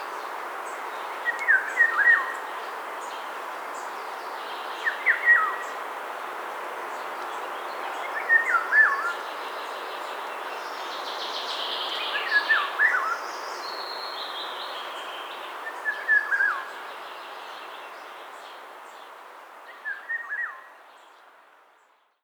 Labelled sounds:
Eurasian Golden Oriole (Oriolus oriolus)